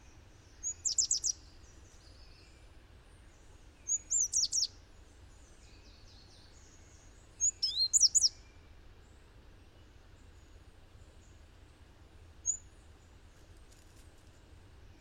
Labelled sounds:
Rufous-capped Brushfinch (Atlapetes pileatus)
- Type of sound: song
- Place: Mex DF entrance Desierto de los Leones, Mexico
- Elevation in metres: 2900
- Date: 2015-06-10 08:30